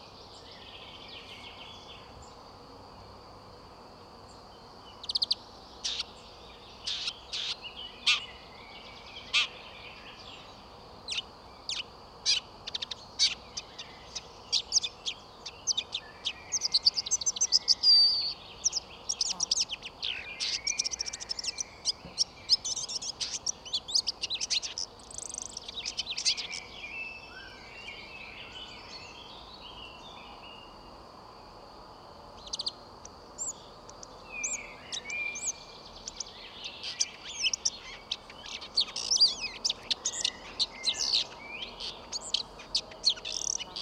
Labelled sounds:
Red-backed Shrike (Lanius collurio)